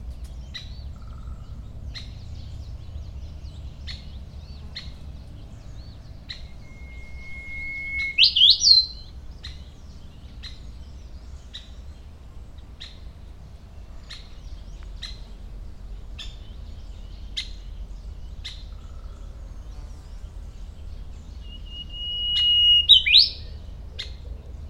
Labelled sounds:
Brown-flanked Bush Warbler (Horornis fortipes)
- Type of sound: song